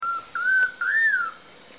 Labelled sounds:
Choco Poorwill (Nyctiphrynus rosenbergi)
- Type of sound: song
- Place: agua clara, Buenaventura, Valle del Cauca, Colombia
- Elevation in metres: 150
- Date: 2018-01-02 18:30